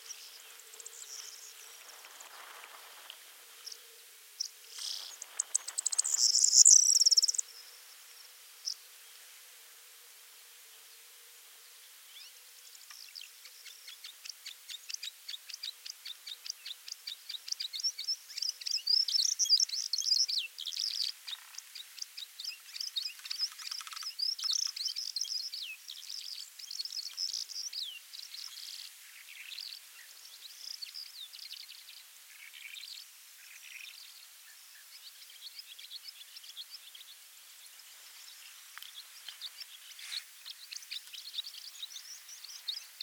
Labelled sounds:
Calandra Lark (Melanocorypha calandra)